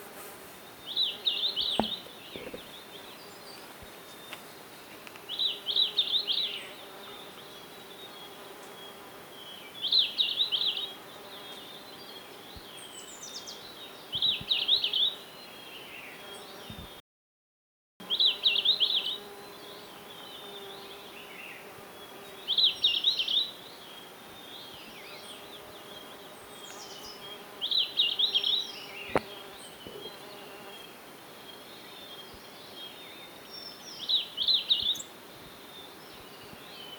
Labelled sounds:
White-browed Bush Robin (Tarsiger indicus)
- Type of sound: song
- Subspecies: formosanus
- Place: Taiwan, Chiayi County, Taiwan Province
- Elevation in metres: 2900
- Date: 2018-05-22 07:10